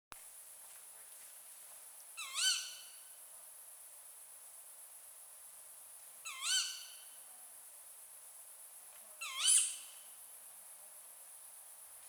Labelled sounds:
Tawny Owl (Strix aluco)
- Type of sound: call
- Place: Frohnau, Berlin, north-eastern part, Germany
- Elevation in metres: 50
- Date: 2021-08-22 00:00
- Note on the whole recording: "kiuwitt" call